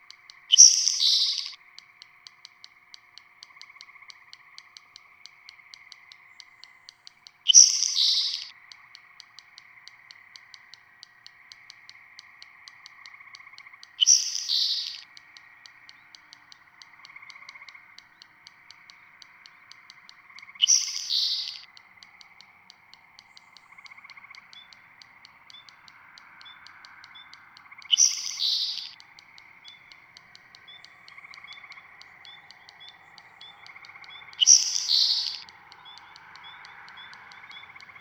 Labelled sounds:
Nelson's Sparrow (Ammospiza nelsoni)
- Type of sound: song